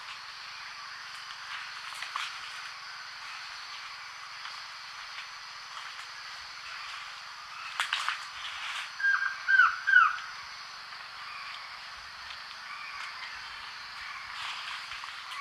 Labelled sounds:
Collared Trogon (Trogon collaris)
- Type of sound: ID certainty 100%. (Archiv. tape 543 side A track 99 seq. A)